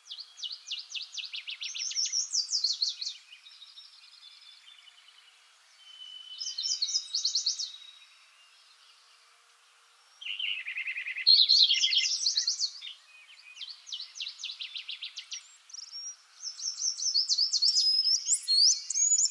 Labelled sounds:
Lincoln's Sparrow (Melospiza lincolnii)
- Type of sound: song